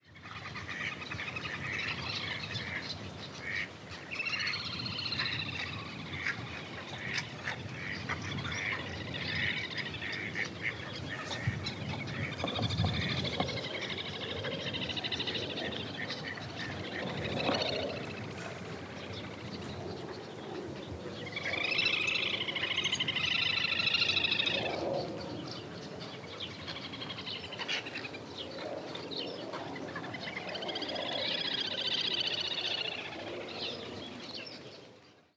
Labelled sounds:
Little Grebe (Tachybaptus ruficollis)
- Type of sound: call
- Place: Quelfes, Olhão, Faro, Portugal
- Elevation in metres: 0
- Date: 2022-03-25 16:18